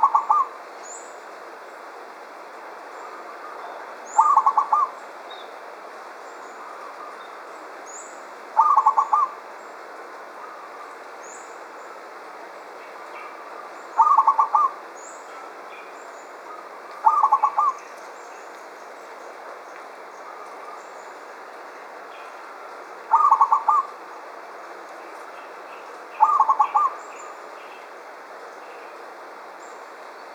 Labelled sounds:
Zebra Dove (Geopelia striata)
- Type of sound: song